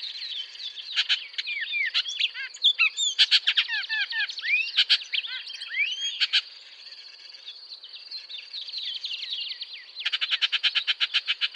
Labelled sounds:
Bullock's Oriole (Icterus bullockii)